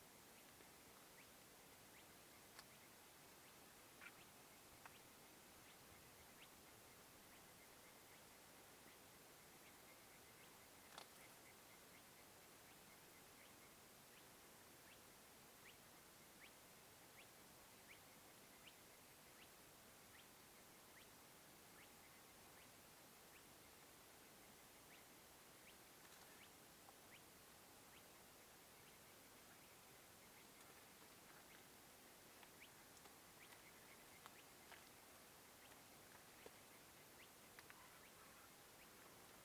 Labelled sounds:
Spotted Crake (Porzana porzana)
- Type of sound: song